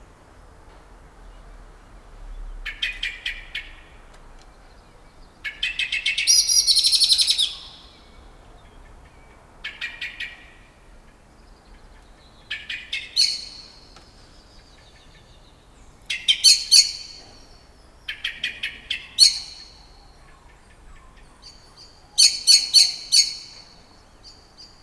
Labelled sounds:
Common Blackbird (Turdus merula)
- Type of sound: alarm call